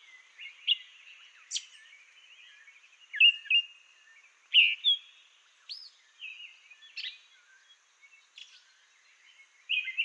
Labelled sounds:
Black Thrush (Turdus infuscatus)
- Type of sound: song